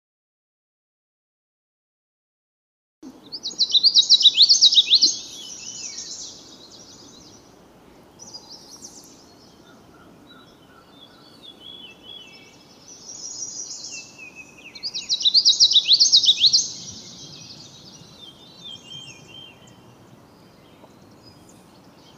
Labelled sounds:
Common Yellowthroat (Geothlypis trichas)
- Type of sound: song
- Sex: male
- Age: adult
- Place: Ellery (near Jamestown), Chautauqua County, New York, United States
- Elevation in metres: 400
- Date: 2020-06-03 06:30
- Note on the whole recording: Normalized to -3db. High Pass filter at 250hz & Light Noise Reduction Used. Background Species: Veery, American Crow, Baltimore Oriole, Chestnut-sided Warbler, Warbling Vireo